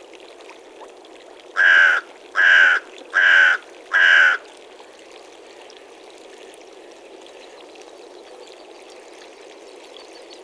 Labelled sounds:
Hooded Crow (Corvus cornix)
- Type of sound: call